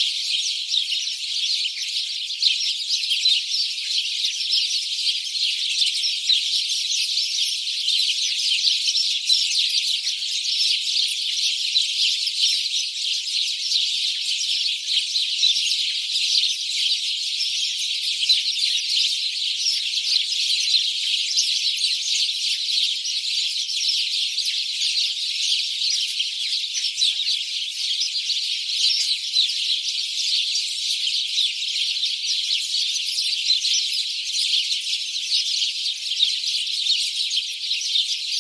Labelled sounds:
House Sparrow (Passer domesticus)
- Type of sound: song